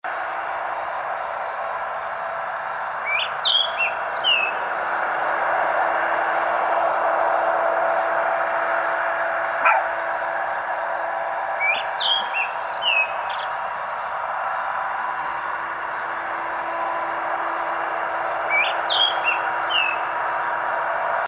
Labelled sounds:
Chiguanco Thrush (Turdus chiguanco)
- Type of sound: song
- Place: Camarones, Florentino Ameghino, Chubut, Argentina
- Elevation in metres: 10
- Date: 2018-02-05 05:30
- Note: From a power line about 20ft away, some sort of power generator is running in the background as well as a barking dog